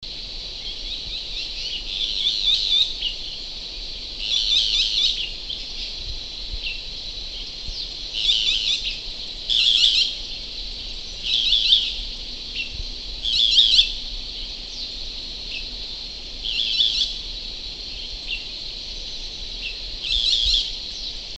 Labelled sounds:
Boat-billed Flycatcher (Megarynchus pitangua)
- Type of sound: call
- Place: Foz Rio Tigre, Guatambú, Santa Catarina, Brazil
- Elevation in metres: 350
- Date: 2010-04-14 08:30